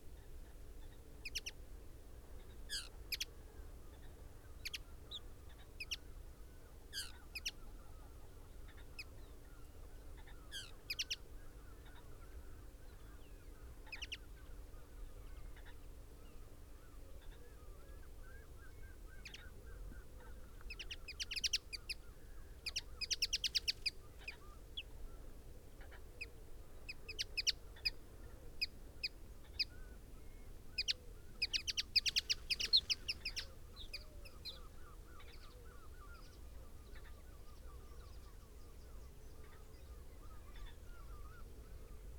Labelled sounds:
Common Linnet (Linaria cannabina)